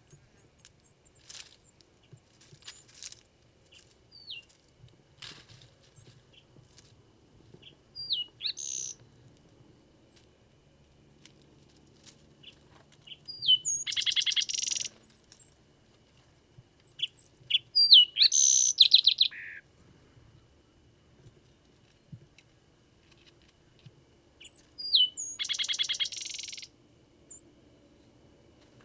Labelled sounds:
Green-tailed Towhee (Pipilo chlorurus)
- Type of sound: song